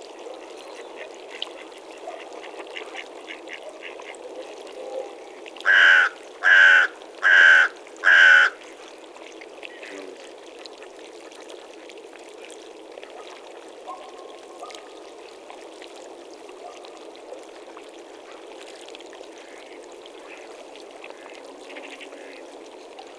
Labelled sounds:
Hooded Crow (Corvus cornix)
- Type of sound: call